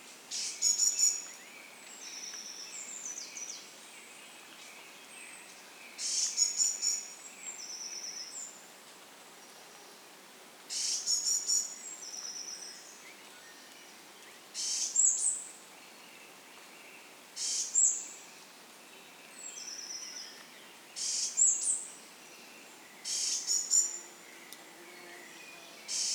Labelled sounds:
Coal Tit (Periparus ater)
- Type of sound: call